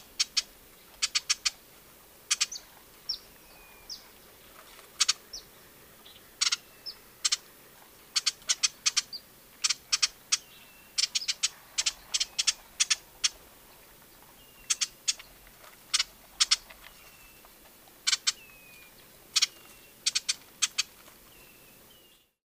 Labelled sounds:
Ruby-crowned Kinglet (Corthylio calendula)
- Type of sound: call